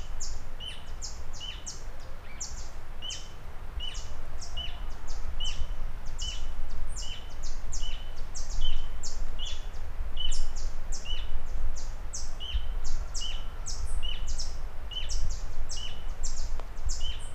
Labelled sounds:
Rufous-tailed Jacamar (Galbula ruficauda)
- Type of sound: call